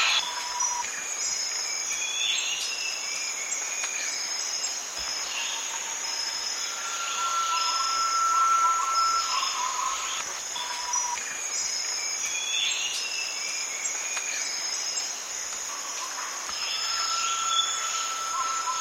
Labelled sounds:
Blue-banded Pitta (Erythropitta arquata)
- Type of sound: song